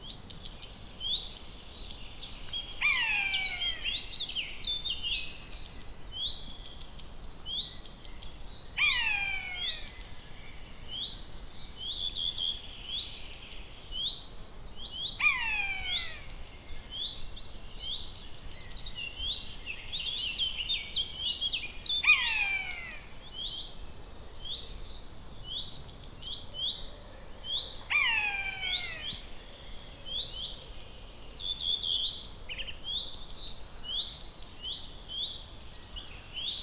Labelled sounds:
Common Buzzard (Buteo buteo)
- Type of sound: call
- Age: adult
- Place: Arrondissement de Poitiers (near Vouillé), Vienne, Nouvelle-Aquitaine, France
- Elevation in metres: 140
- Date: 2023-06-16 13:00